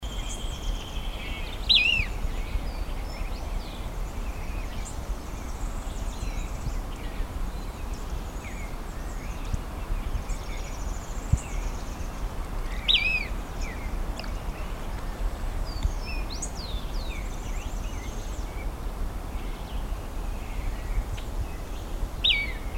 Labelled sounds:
Small-billed Elaenia (Elaenia parvirostris)
- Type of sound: call
- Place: Santiago del Estero: Destacamento El Guayacán, PN Copo, Argentina
- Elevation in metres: 180
- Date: 2021-11-14 11:33